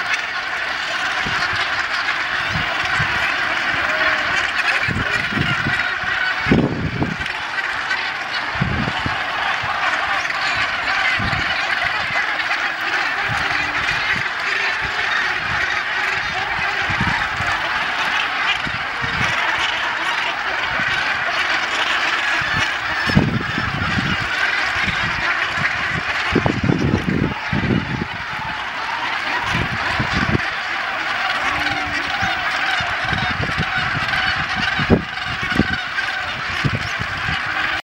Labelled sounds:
Cape Gannet (Morus capensis)